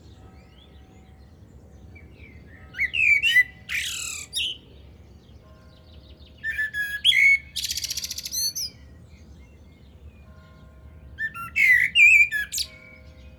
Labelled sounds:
Common Blackbird (Turdus merula)
- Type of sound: song